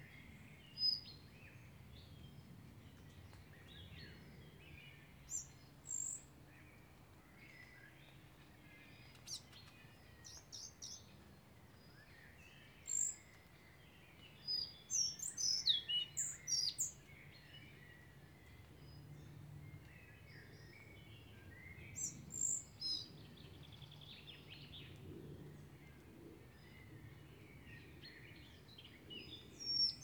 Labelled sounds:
Collared Flycatcher (Ficedula albicollis)